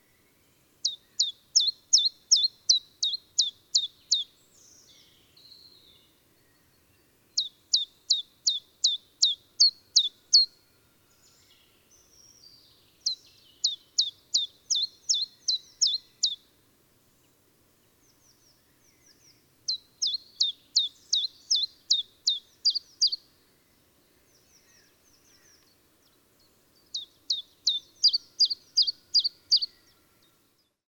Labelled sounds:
Common Chiffchaff (Phylloscopus collybita)
- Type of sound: song